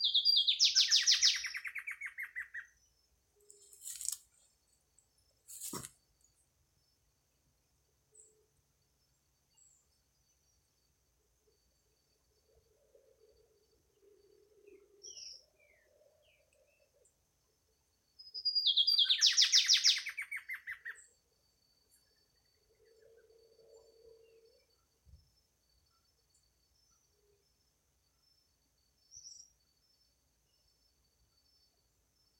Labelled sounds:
Flavescent Warbler (Myiothlypis flaveola)
- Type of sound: duet